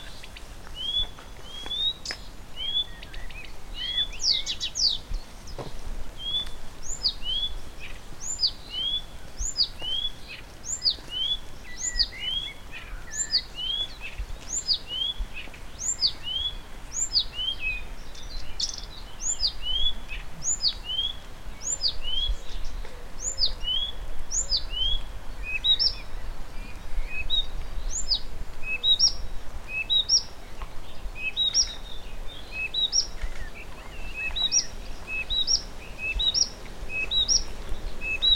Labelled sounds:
Blyth's Reed Warbler (Acrocephalus dumetorum)
- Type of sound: song